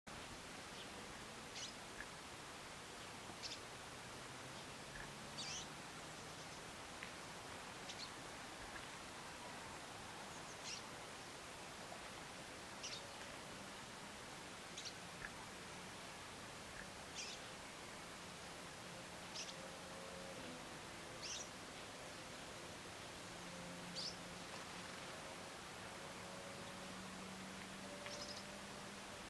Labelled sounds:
European Serin (Serinus serinus)
- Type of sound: call
- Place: corredor verde del guadiamar, sevilla, andalucía, Spain
- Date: 2015-09-14